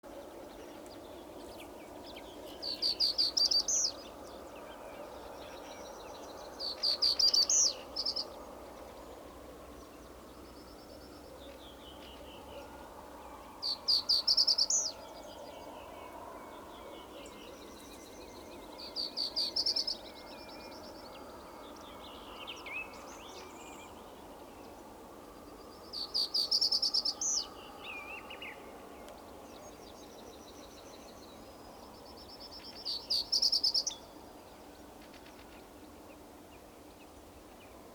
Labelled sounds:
Common Reed Bunting (Emberiza schoeniclus)
- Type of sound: song
- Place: Novye Igiti, Krasnoarmeysky District, Chuvashia Republic, Russian Federation
- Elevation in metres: 70
- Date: 2023-04-17 05:30